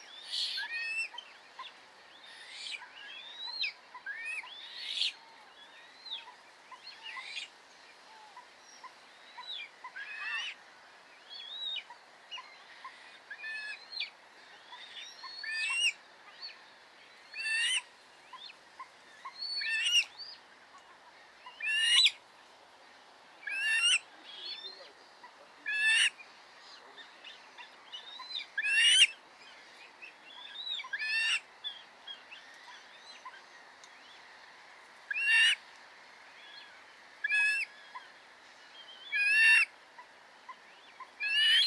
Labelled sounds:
Eurasian Coot (Fulica atra)
- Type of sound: begging call